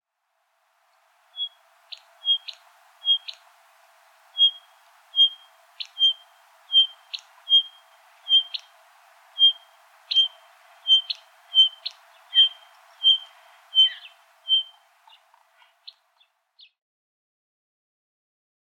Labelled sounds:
Pririt Batis (Batis pririt)
- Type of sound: call
- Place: City of Matlosana (near Klerksdorp), Southern DC, North West, South Africa
- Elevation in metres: 1400
- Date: 2021-09-05 07:00